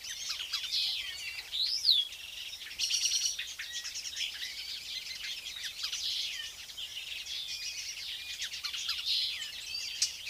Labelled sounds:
Common Linnet (Linaria cannabina)